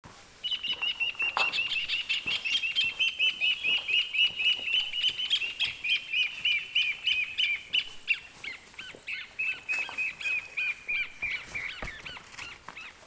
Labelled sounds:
Pacific Hornero (Furnarius cinnamomeus)
- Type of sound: duet, song
- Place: Loja, Ecuador
- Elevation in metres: 480
- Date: 2013-10-22 08:00